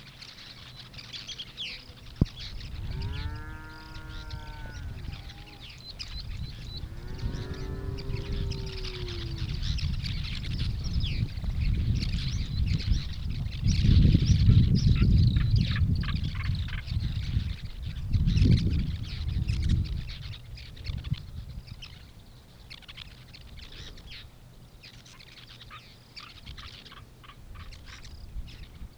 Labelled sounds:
South African Cliff Swallow (Petrochelidon spilodera)
- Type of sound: call